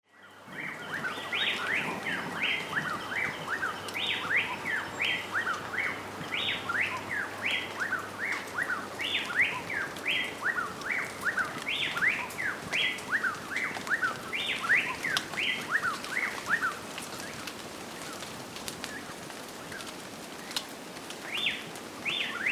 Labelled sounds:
Plain-tailed Wren (Pheugopedius euophrys)
- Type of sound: song
- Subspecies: atriceps
- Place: Reserva Tapichalaca, Zamora Chinchipe, Ecuador
- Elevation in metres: 2500
- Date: 2016-08-16 16:30